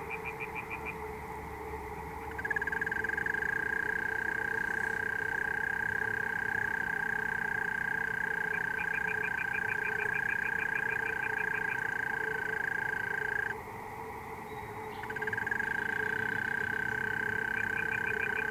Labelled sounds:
European mole cricket (Gryllotalpa gryllotalpa)
- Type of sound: calling song